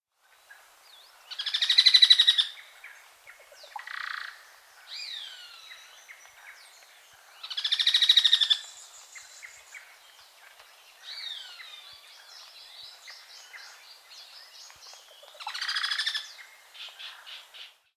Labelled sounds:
Striped Treehunter (Thripadectes holostictus)